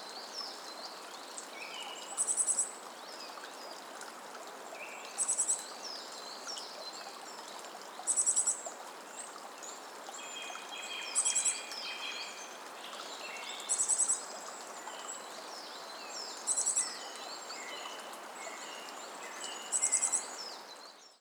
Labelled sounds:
Coal Tit (Periparus ater)
- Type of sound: alarm call